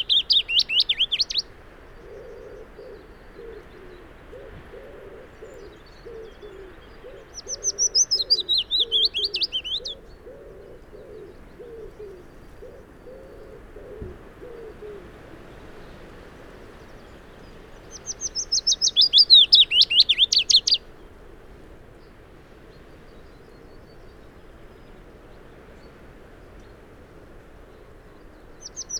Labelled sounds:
Willow Warbler (Phylloscopus trochilus)
- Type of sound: song